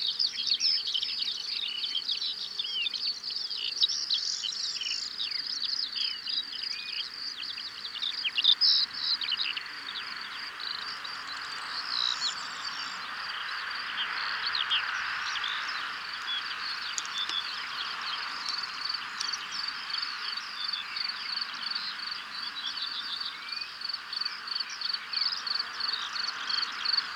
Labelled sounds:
Black-headed Bunting (Emberiza melanocephala)